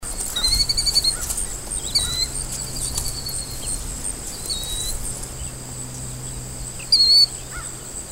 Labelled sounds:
Killdeer (Charadrius vociferus)
- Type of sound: alarm call
- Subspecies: vociferus
- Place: Chota Wildlife Refuge, Tennessee, United States
- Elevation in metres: 100
- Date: 2010-07-28
- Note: Alarm when flushed